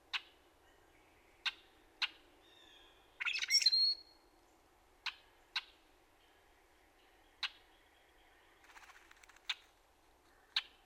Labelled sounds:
Rusty Blackbird (Euphagus carolinus)
- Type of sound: call